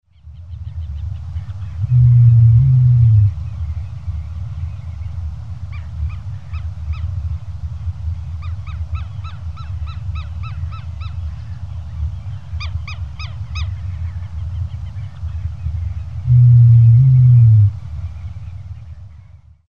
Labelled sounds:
Greater Rhea (Rhea americana)
- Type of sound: song
- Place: Banados del Indio, Rocha, Uruguay
- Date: 2004-09-19